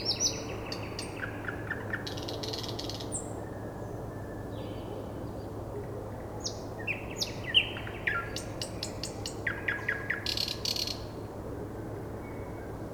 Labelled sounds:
Thrush Nightingale (Luscinia luscinia)
- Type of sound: song